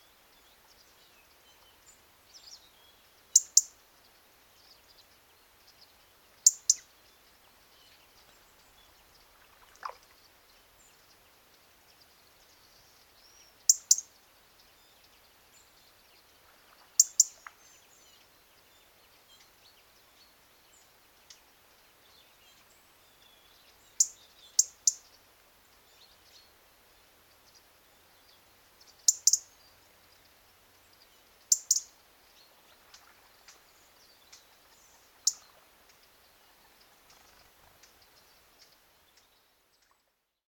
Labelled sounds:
European Robin (Erithacus rubecula)
- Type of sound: call